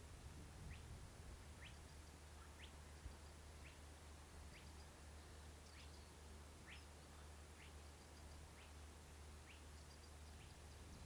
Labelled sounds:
Spotted Crake (Porzana porzana)
- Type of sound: song